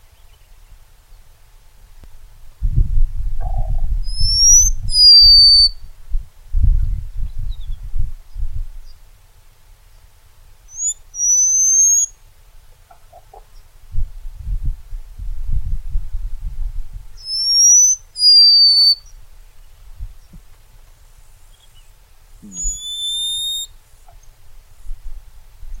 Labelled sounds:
Short-clawed Lark (Certhilauda chuana)
- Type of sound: song
- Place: Zeerust, Ngaka Modiri Molema, North West, South Africa
- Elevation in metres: 1400
- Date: 2016-04-23 09:45